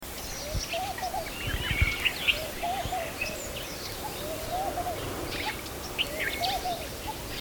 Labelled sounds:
Laughing Dove (Spilopelia senegalensis)
- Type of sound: song
- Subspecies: cambayensis
- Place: Masinagudi, Tamil Nadu, India
- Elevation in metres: 950
- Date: 2010-01-25